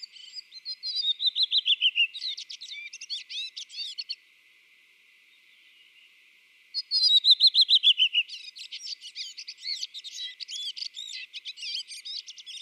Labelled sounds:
Redwing (Turdus iliacus)
- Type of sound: song